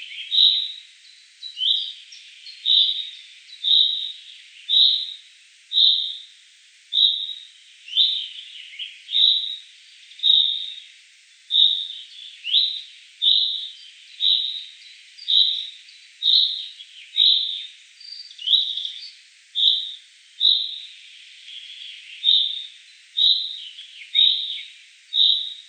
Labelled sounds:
Common Chaffinch (Fringilla coelebs)